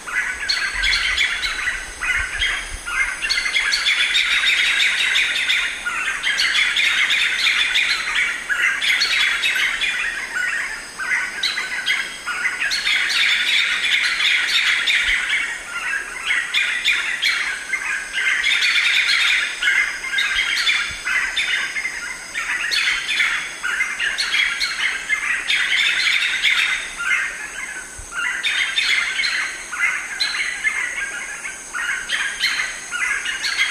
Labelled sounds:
White-fronted Nunbird (Monasa morphoeus)
- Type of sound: song